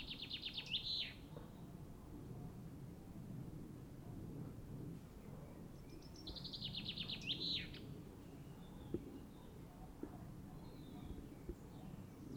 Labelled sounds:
Common Chaffinch (Fringilla coelebs)
- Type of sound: song